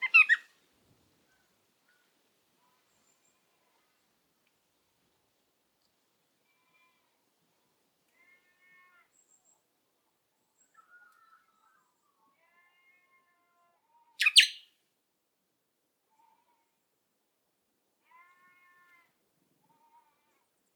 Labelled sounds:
Crescent Honeyeater (Phylidonyris pyrrhopterus)
- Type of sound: subsong
- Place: Deep Creek, Yankalilla, South Australia, Australia
- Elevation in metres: 170
- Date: 2022-08-04 11:00